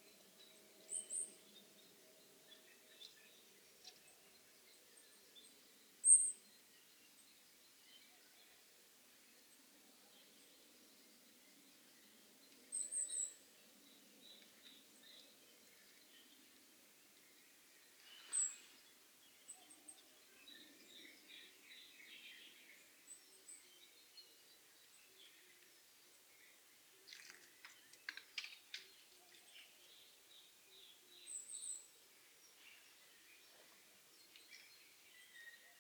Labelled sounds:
Goldcrest (Regulus regulus)
- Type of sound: call